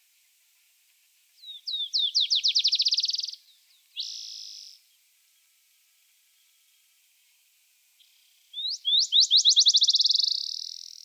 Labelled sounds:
Black-chinned Sparrow (Spizella atrogularis)
- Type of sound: song